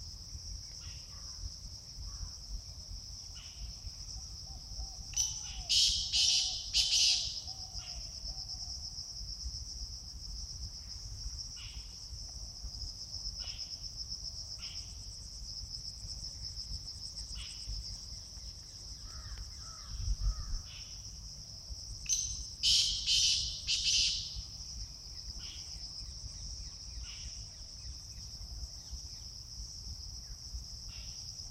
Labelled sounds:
Black Francolin (Francolinus francolinus)
- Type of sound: call